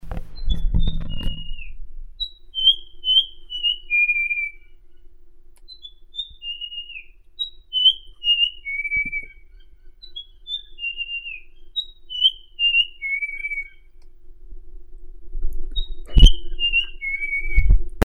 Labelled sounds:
Papuan Logrunner (Orthonyx novaeguineae)
- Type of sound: song
- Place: Papua Barat, top of Baliem Valley, Lake Habbema trek, Indonesia
- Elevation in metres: 3300
- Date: 2017-07-08 08:00